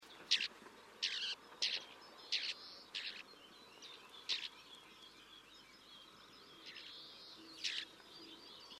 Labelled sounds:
Mediterranean Short-toed Lark (Alaudala rufescens)
- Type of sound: flight call
- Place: El Soleràs tm, Les Garrigues, Catalunya, Spain
- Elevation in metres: 380
- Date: 2022-04-16 10:00